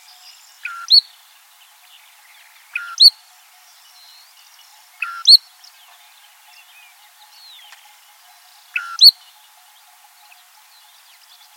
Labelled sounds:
Iberian Grey Shrike (Lanius meridionalis)
- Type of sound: call